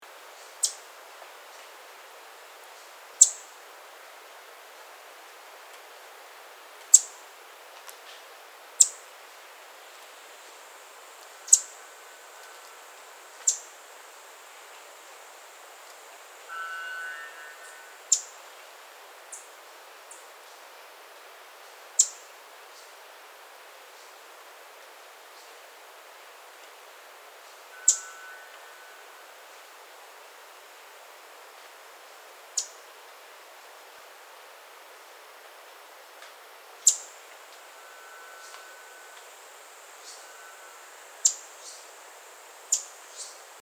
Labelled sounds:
Tepui Whitestart (Myioborus castaneocapilla)
- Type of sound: call
- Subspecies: castaneocapilla
- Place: La Escalera, Sierra de Lema, Bolívar, Venezuela
- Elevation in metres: 1300
- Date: 2008-07-09 08:30